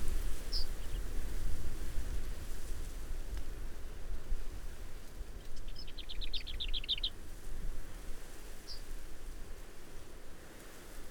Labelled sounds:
Lesser Whitethroat (Curruca curruca)
- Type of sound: song